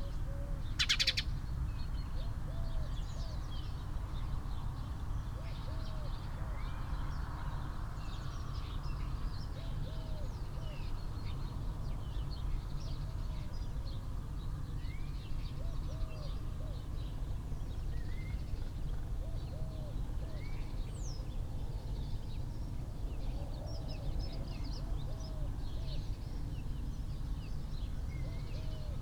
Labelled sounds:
Eurasian Tree Sparrow (Passer montanus)
- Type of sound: call